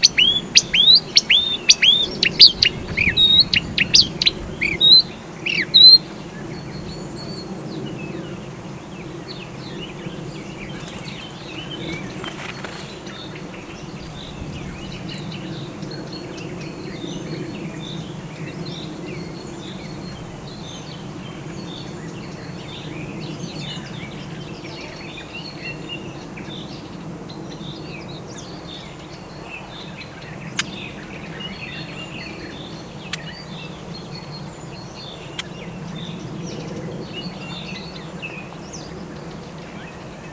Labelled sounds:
Marsh Warbler (Acrocephalus palustris)
- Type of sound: song